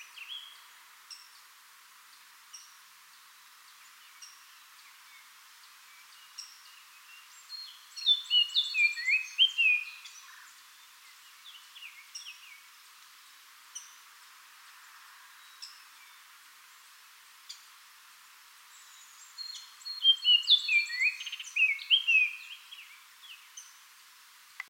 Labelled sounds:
Baltimore Oriole (Icterus galbula)
- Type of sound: song